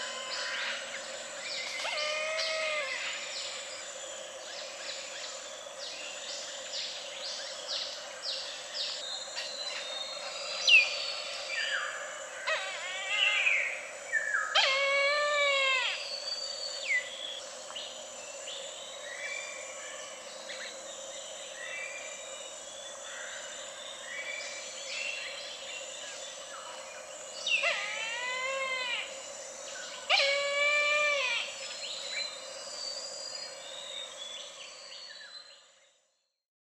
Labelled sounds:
Brahminy Kite (Haliastur indus)
- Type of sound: call